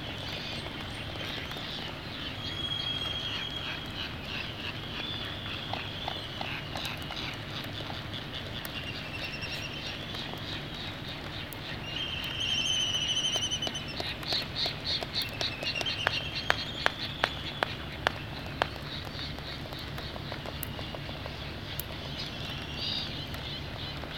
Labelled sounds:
Laysan Albatross (Phoebastria immutabilis)